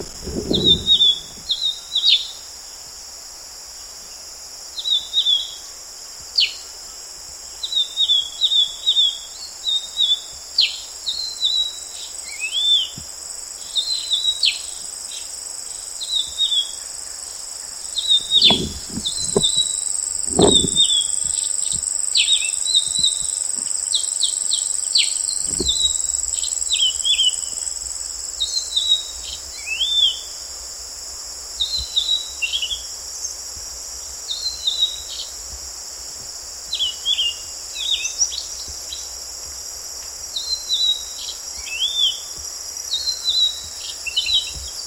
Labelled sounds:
Streaked Bulbul (Ixos malaccensis)
- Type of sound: song
- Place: Paya Maga, Sarawak, Borneo, Malaysia
- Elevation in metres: 900
- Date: 2015-04-03 09:30